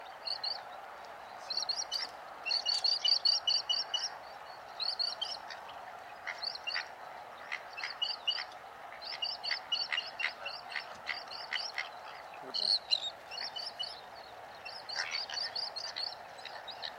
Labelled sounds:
Sandwich Tern (Thalasseus sandvicensis)
- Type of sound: call, song
- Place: Dunes de Pinet, Santa Pola, Alicante, Comunidad Valenciana, Spain
- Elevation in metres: 0
- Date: 2018-10-01 09:30